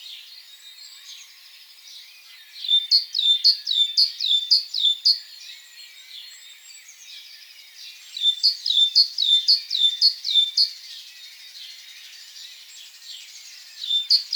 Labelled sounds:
Great Tit (Parus major)
- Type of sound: song